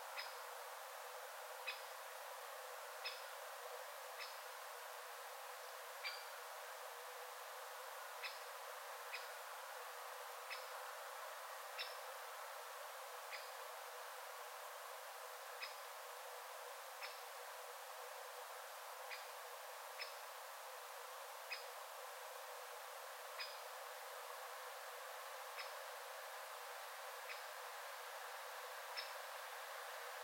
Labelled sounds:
Great Spotted Woodpecker (Dendrocopos major)
- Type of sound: alarm call